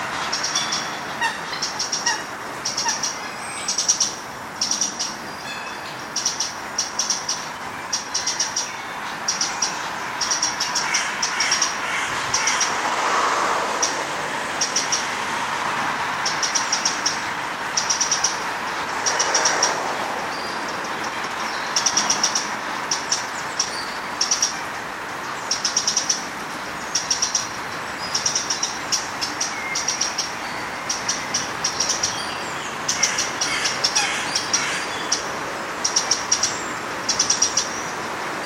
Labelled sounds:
Eurasian Wren (Troglodytes troglodytes)
- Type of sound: song
- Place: Parc Des Sources (near Woluwe-Saint-Pierre), Bruxelles, Belgium
- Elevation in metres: 50
- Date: 2015-06-14 09:55